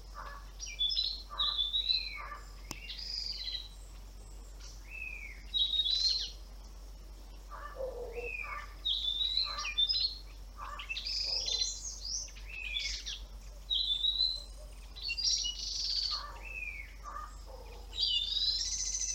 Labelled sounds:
Mountain Tailorbird (Phyllergates cucullatus)
- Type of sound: call, song
- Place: Rabdentse, West Sikkim, Sikkim, India
- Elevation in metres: 2000
- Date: 2018-06-03 06:49